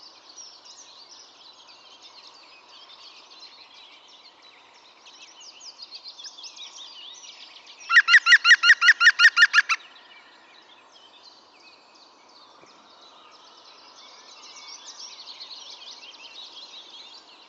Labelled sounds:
European Green Woodpecker (Picus viridis)
- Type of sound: song